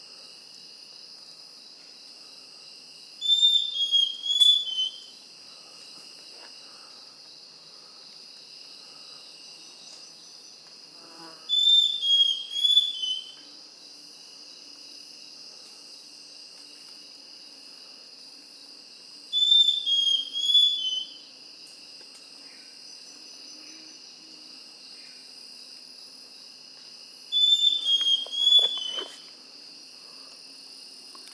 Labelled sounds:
Cordillera Azul Antbird (Myrmoderus eowilsoni)
- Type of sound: song